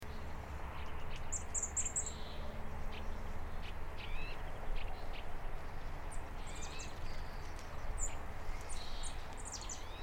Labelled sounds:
Chestnut-backed Chickadee (Poecile rufescens)
- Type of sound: call
- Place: Swan Lake, Victoria, Vancouver Island, BC, Canada
- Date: 2013-02-17 08:40